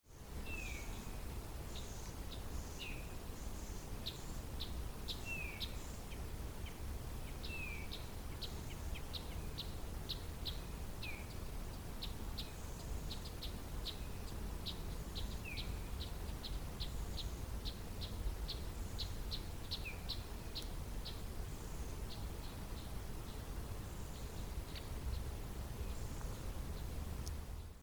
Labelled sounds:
Red Crossbill (Loxia curvirostra)
- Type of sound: call
- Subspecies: curvirostra
- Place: Haut-Jura, Gex, Ain, France
- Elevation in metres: 1300
- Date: 2009-08-01 08:00